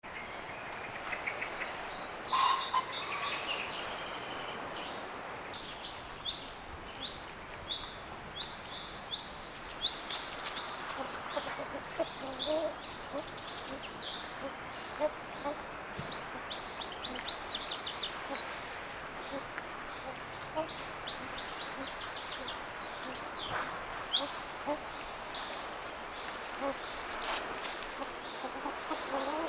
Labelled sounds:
Common Pheasant (Phasianus colchicus)
- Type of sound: call, song
- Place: Bog Wood, Hopetoun House, Queensferry, West Lothian, Scotland, United Kingdom
- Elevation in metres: 40
- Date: 2013-05-12 17:30
- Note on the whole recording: From a male walking along the fence line running the length of the pathway. Several birds sang in the distance before he sang back at 1:14 then continued on with this soft cooing sound. I was able to get fairly close as the cooing was a quiet call. Seemed to just ignore me but would stop cooing when he heard another bird sing. He sang again at 2:44, throwing his head up in an upright posture then flapping his wings rapidly after the song. Introduced from China possibly in Roman times, now well established all over the UK